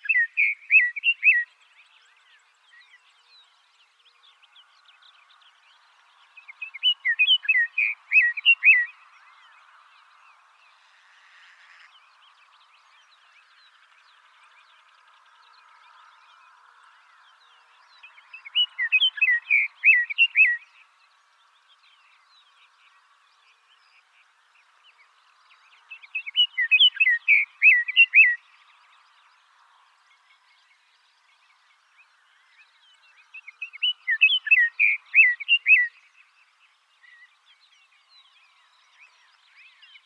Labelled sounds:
Scott's Oriole (Icterus parisorum)
- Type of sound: dawn song